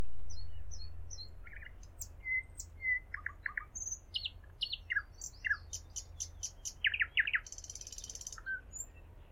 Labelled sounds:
Thrush Nightingale (Luscinia luscinia)
- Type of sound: song
- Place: Bornholm (near Rønne), Bornholm, Capital Region of Denmark, Denmark
- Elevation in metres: 10
- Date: 2021-05-31 20:00